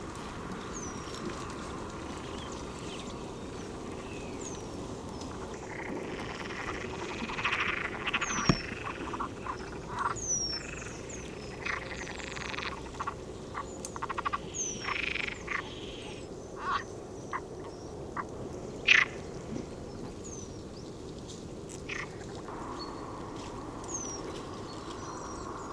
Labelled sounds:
Eurasian Penduline Tit (Remiz pendulinus)
- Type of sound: call
- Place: Arrondissement de Dax (near Labenne), Landes, Nouvelle-Aquitaine, France
- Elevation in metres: 0
- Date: 2022-02-12 14:30